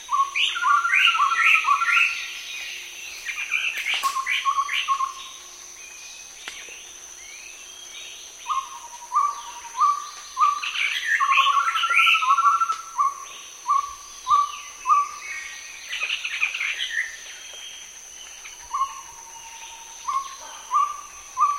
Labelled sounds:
Chestnut-rumped Babbler (Stachyris maculata)